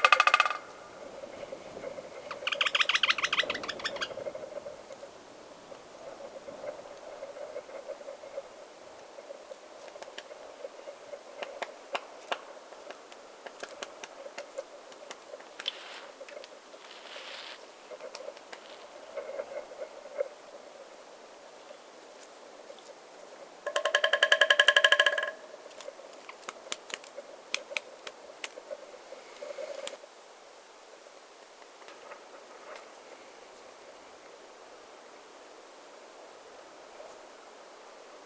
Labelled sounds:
American Three-toed Woodpecker (Picoides dorsalis)